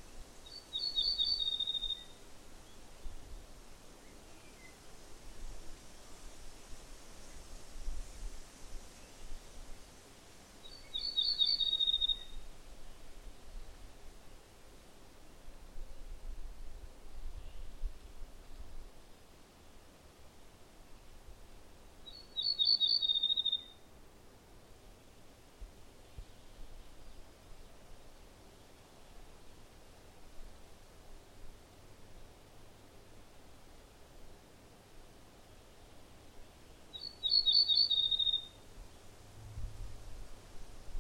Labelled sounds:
Ortolan Bunting (Emberiza hortulana)
- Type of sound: song